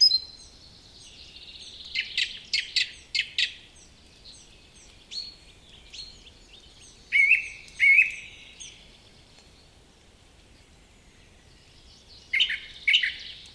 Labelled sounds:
Song Thrush (Turdus philomelos)
- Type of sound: song